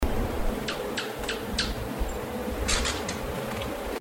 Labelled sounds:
Swallow-tailed Hummingbird (Eupetomena macroura)
- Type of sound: flight call, song
- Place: Interlagos, São Paulo, Brazil
- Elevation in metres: 800
- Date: 2011-01-22 16:00
- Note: FNJV 30288